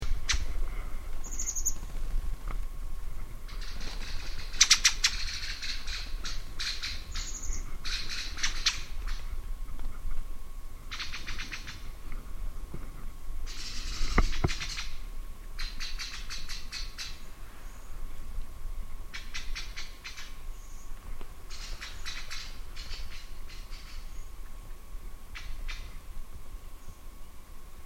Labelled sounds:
White-collared Blackbird (Turdus albocinctus)
- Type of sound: alarm call, call
- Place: Pulchowki Mountain, Kathmandu, Nepal
- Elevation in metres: 2200
- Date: 2010-12-20 14:00
- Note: Flock of eight to ten birds feeding in thickets in woods, mid-afternoon on a clear cool day. Recording unaltered